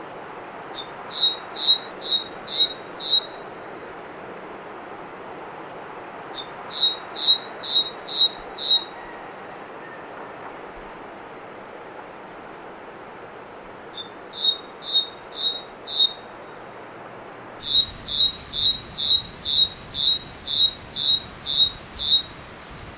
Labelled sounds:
Benguet Bush Warbler (Locustella seebohmi)
- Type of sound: song
- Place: Mount Polis, Luzon, Philippines
- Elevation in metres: 2000
- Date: 2016-02-17 09:30